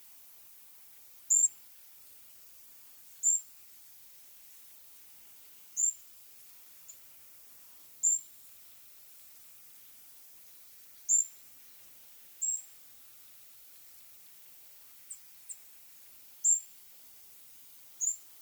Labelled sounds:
Golden-crowned Kinglet (Regulus satrapa)
- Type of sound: call